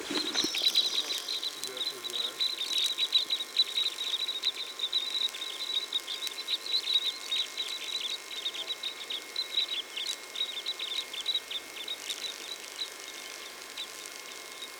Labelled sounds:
Red Crossbill (Loxia curvirostra)
- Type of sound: flight call
- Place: Road to Teplie Ozera, Irkutsk Oblast, Russian Federation
- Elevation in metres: 480
- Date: 2019-06-21 05:00